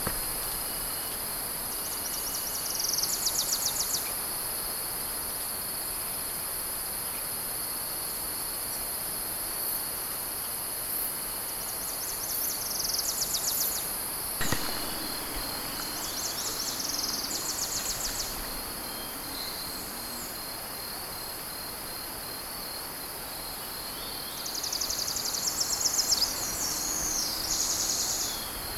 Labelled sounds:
Tropical Parula (Setophaga pitiayumi)
- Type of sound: song
- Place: Wild Sumaco, Napo, Ecuador
- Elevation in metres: 1500
- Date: 2021-09-15 16:30